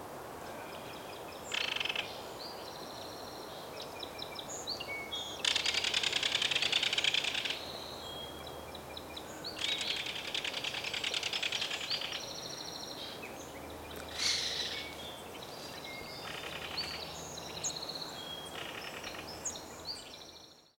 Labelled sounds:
Belted Kingfisher (Megaceryle alcyon)
- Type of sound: call